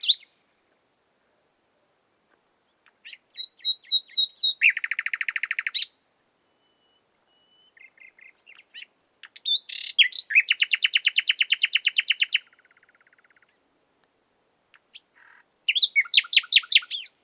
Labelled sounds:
Common Nightingale (Luscinia megarhynchos)
- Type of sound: song